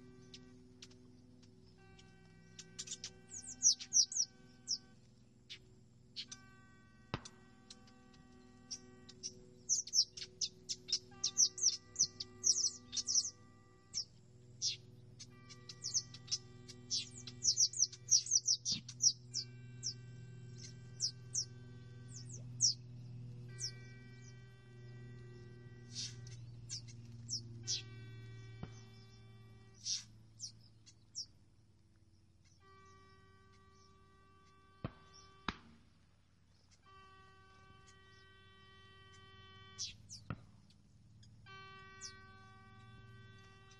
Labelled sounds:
Black-headed Weaver (Ploceus melanocephalus)